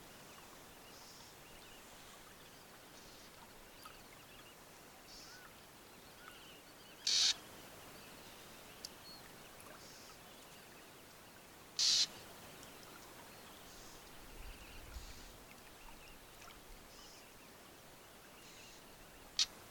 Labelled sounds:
Paddyfield Warbler (Acrocephalus agricola)
- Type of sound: call